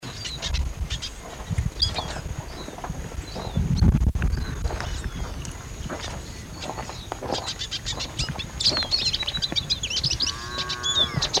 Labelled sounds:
Saffron Siskin (Spinus siemiradzkii)
- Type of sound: call, song
- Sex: male
- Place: Loja: 2 km NNE Sabanilla, Ecuador
- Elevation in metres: 850
- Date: 2003-01-10 08:30